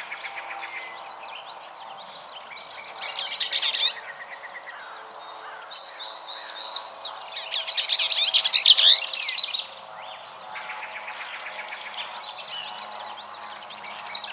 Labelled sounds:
Bell's Vireo (Vireo bellii)
- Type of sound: song